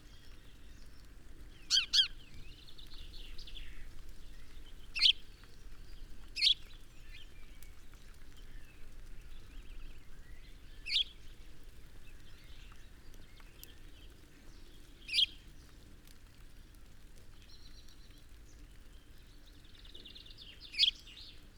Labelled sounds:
Eurasian Tree Sparrow (Passer montanus)
- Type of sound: call